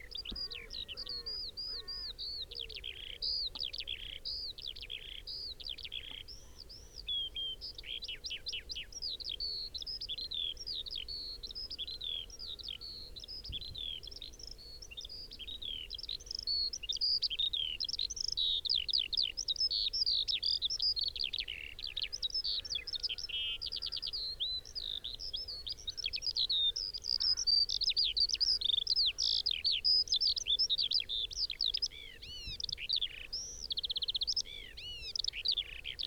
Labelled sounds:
Eurasian Skylark (Alauda arvensis)
- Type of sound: song